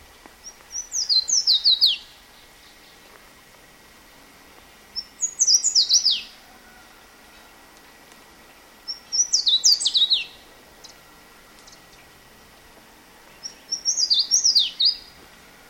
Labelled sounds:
Limestone Leaf Warbler (Phylloscopus calciatilis)
- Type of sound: song
- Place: Nam Kading, Laos
- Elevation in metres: 500
- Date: 2015-02-04 08:00